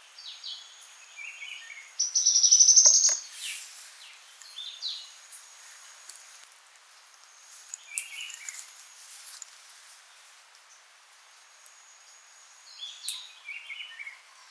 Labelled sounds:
Plain Xenops (Xenops minutus)
- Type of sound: song